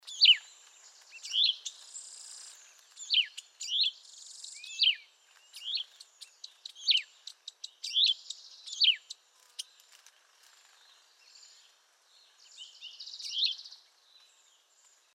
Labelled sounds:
Hutton's Vireo (Vireo huttoni)
- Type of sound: call, song
- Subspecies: stephensi
- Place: Mesa El Campanero, Yécora, Sonora, Mexico
- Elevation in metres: 2100
- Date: 2018-07-30 06:15
- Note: annotated as "excited song", but context unknown; rapidly alternates two song types; includes tip call notes, apparently from another bird